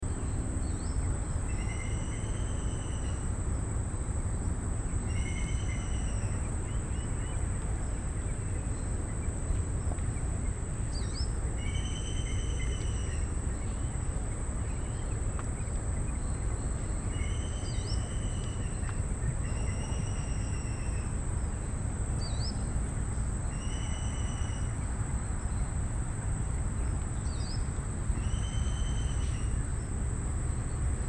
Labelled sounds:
Eurasian Whimbrel (Numenius phaeopus)
- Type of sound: call
- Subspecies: variegatus
- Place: Pedungan, Kota Denpasar, Bali, Indonesia
- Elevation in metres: 0
- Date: 2017-03-05 09:00
- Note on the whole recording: In mangrove